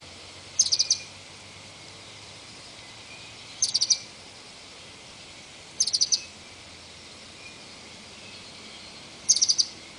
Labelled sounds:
White-crested Tyrannulet (Serpophaga subcristata)
- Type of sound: song
- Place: Vidal Ramos, Santa Catarina, Brazil
- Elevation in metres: 650
- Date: 2011-12-01 09:00